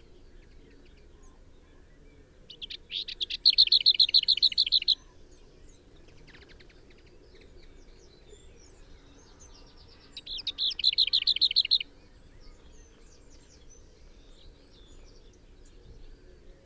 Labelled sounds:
Lesser Whitethroat (Curruca curruca)
- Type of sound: song